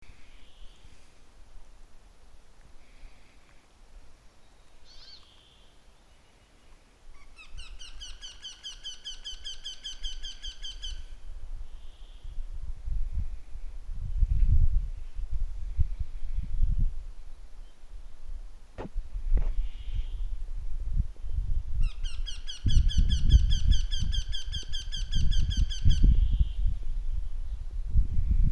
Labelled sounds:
Eurasian Wryneck (Jynx torquilla)
- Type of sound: song
- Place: Inari, Northern Lapland, Lapland, Finland
- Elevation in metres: 270
- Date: 2019-06-13 05:00